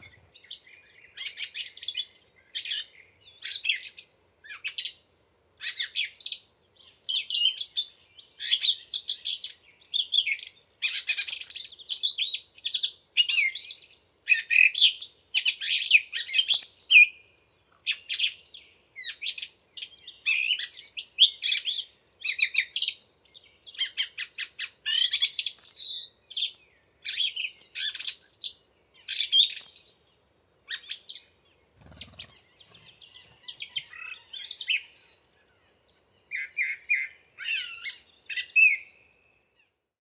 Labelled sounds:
Song Thrush (Turdus philomelos)
- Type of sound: song